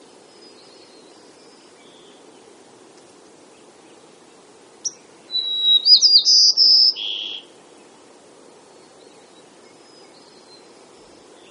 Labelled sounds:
White-crowned Sparrow (Zonotrichia leucophrys)